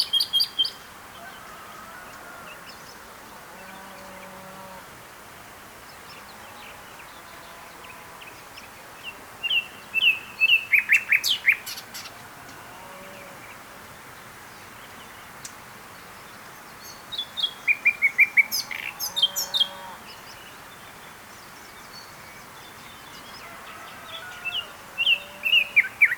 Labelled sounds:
Common Nightingale (Luscinia megarhynchos)